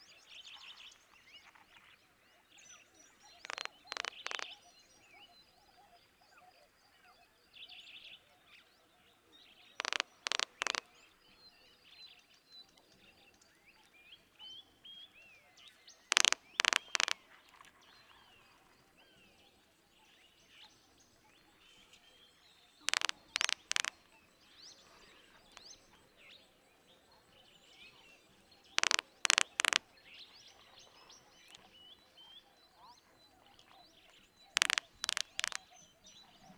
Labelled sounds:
Flappet Lark (Mirafra rufocinnamomea)
- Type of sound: wing noise